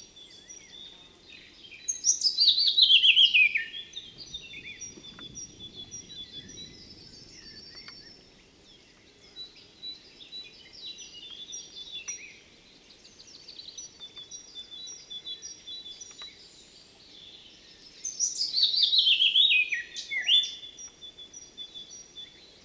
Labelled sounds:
Eurasian Blackcap (Sylvia atricapilla)